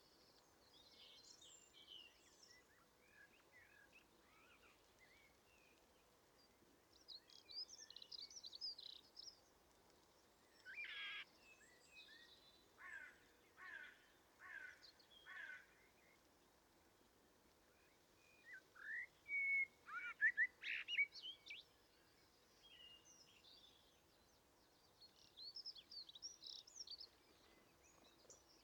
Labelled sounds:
Song Thrush (Turdus philomelos)
- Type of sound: song